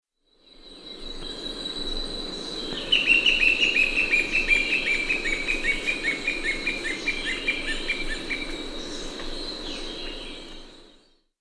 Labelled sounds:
Strong-billed Woodcreeper (Xiphocolaptes promeropirhynchus)
- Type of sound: song
- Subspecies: orenocensis
- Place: Napo: 3 km NW Guagua Sumaco, Ecuador
- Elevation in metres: 1260